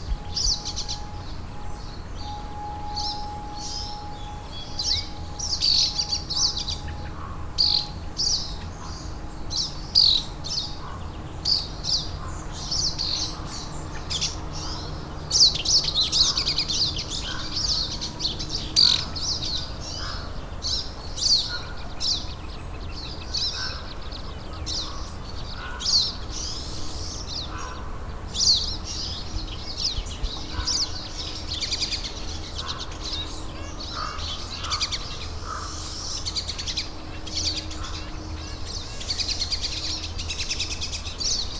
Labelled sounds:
House Wren (Troglodytes aedon)